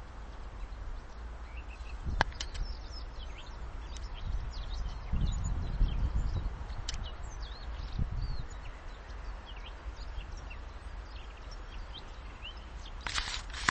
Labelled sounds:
Eurasian Blackcap (Sylvia atricapilla)
- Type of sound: song